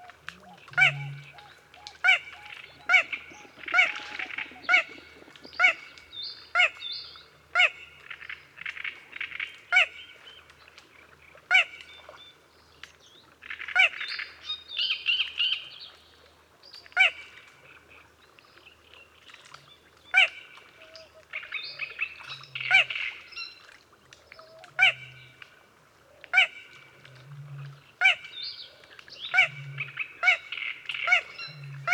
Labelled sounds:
Little Crake (Zapornia parva)
- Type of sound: song